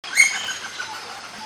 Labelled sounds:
Kaempfer's Woodpecker (Celeus obrieni)
- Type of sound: song
- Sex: male
- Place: Varjão, Goiás, Brazil
- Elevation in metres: 600
- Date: 2018-01-13 09:41